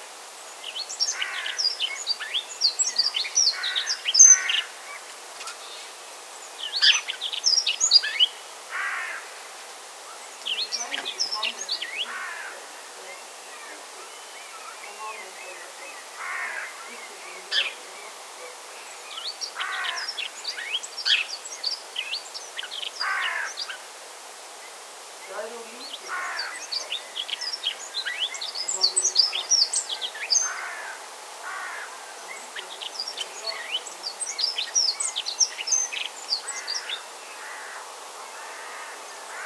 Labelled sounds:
Dunnock (Prunella modularis)
- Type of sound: song